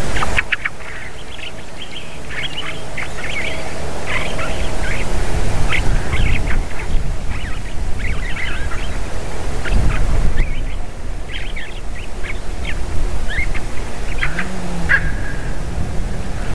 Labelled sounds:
Fieldfare (Turdus pilaris)
- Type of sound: song